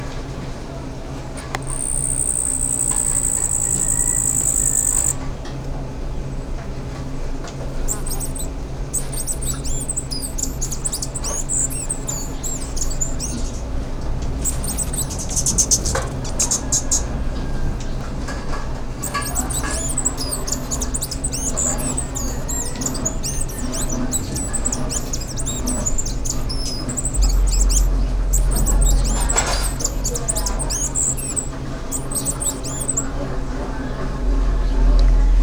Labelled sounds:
Bee Hummingbird (Mellisuga helenae)
- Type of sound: song
- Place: Bernards Hummingbird-feeder, Matanzas, Cuba
- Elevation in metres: 10
- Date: 2018-03-05 14:00